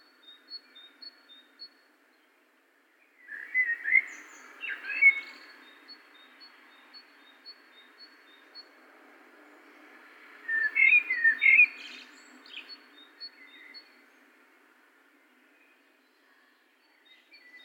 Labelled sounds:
Common Blackbird (Turdus merula)